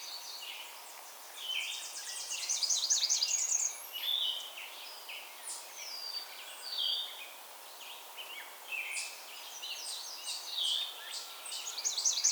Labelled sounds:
Blackburnian Warbler (Setophaga fusca)
- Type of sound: song